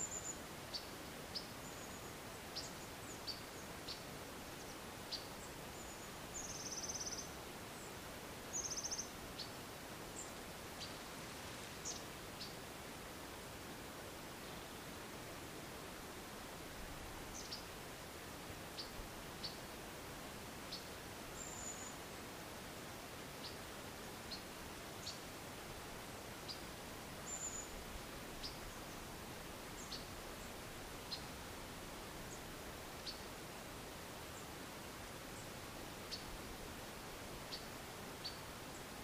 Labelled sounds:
European Pied Flycatcher (Ficedula hypoleuca)
- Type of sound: call